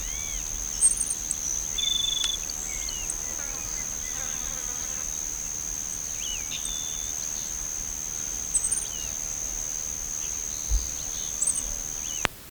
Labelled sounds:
Grassland Sparrow (Ammodramus humeralis)
- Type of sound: song